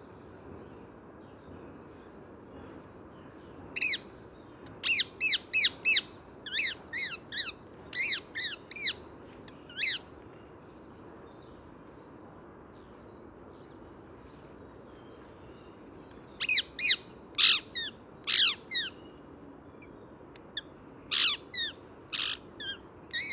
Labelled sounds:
Rose-ringed Parakeet (Psittacula krameri)
- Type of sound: song